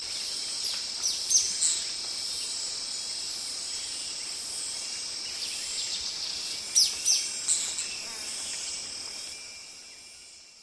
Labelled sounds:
Golden-headed Manakin (Ceratopipra erythrocephala)
- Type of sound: song
- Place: Reserve Naturelle Regionale Tresor, Roura, French Guiana
- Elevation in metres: 240
- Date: 2017-08-29 13:00